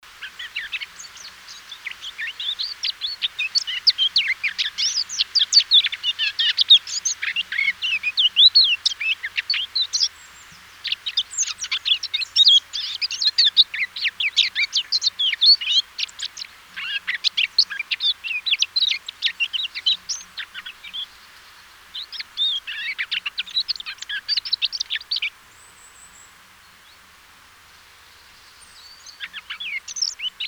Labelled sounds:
Eurasian Blackcap (Sylvia atricapilla)
- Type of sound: subsong
- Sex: male
- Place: Krynica Morska, Nowy Dwór Gdański County, Pomeranian Voivodeship, Poland
- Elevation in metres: 10
- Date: 2013-09-06 13:56
- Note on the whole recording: relative distance 0,5m